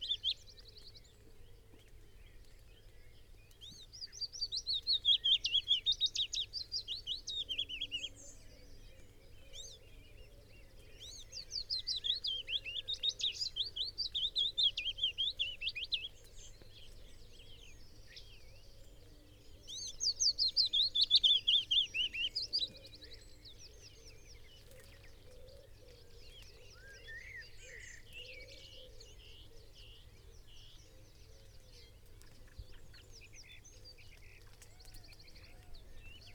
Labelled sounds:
Willow Warbler (Phylloscopus trochilus)